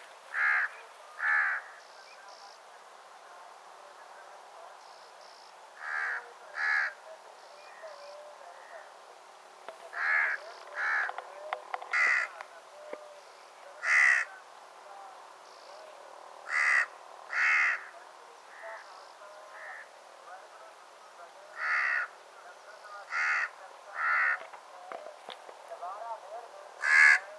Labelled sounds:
House Crow (Corvus splendens)
- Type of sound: call